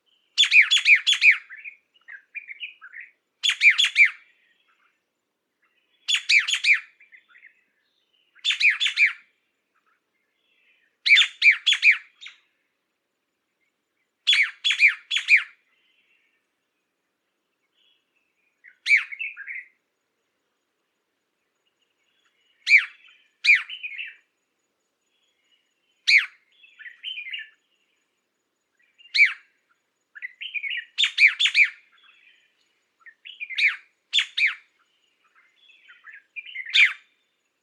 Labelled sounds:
Masked Laughingthrush (Pterorhinus perspicillatus)
- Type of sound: call